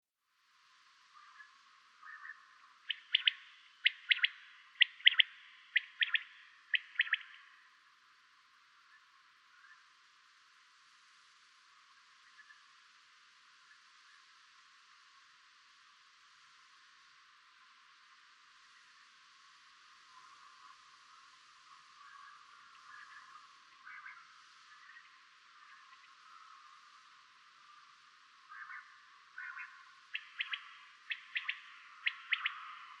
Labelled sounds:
Common Quail (Coturnix coturnix)
- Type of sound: song
- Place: Lauwersmeer, Groningen, Netherlands
- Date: 2007-05-18 22:25